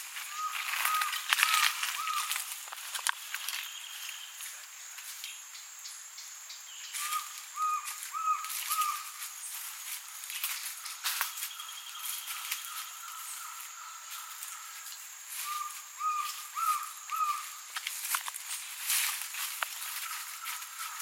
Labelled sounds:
Black-throated Trogon (Trogon rufus)
- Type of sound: call